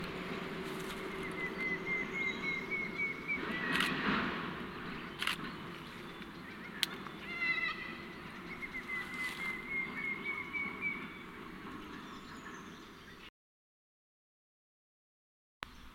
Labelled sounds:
Pallid Cuckoo (Cacomantis pallidus)
- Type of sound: call
- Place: Hopkins Road, Nowergup, City of Wanneroo, Western Australia, Australia
- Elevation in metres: 50
- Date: 2022-08-21 09:30